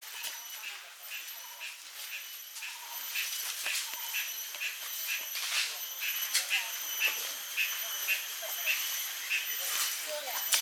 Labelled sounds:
Black-and-red Broadbill (Cymbirhynchus macrorhynchos)
- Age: adult
- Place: Sungei Buloh Wetland Reserve, Singapore
- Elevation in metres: 10
- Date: 2022-05-28 10:30